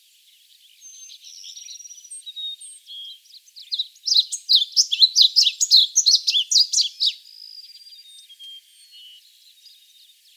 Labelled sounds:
Varied Bunting (Passerina versicolor)
- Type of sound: song